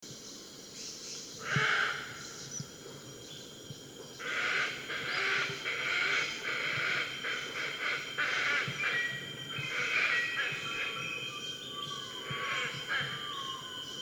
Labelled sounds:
Black Hornbill (Anthracoceros malayanus)
- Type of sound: call
- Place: Rainforest Discovery Center, Sepilok, Sabah, Borneo, Malaysia
- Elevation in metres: 20
- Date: 2014-09-16 07:00